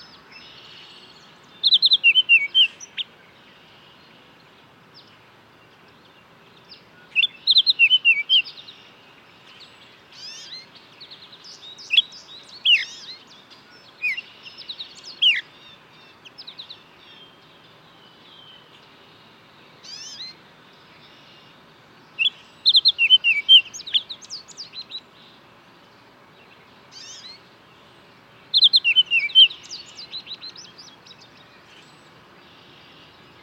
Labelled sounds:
Baltimore Oriole (Icterus galbula)
- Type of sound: song